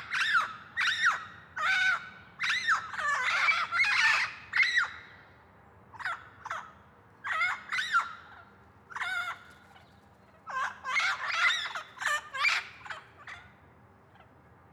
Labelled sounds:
Yellow-headed Amazon (Amazona oratrix)
- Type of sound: call